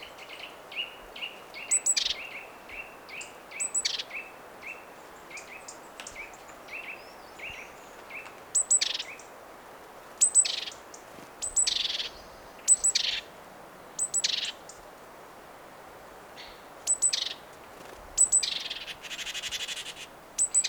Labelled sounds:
Great Tit (Parus major)
- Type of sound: alarm call